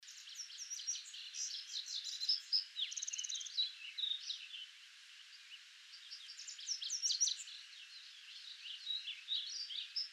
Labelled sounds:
Lazuli Bunting (Passerina amoena)
- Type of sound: song
- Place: Snake Creek, Great Basin N.P., Nevada, United States
- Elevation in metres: 1900
- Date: 2018-06-09 07:48